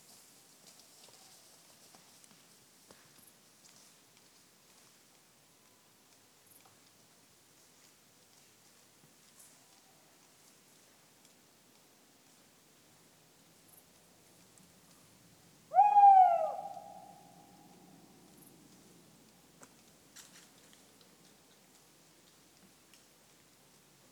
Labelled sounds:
Tawny Owl (Strix aluco)
- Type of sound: song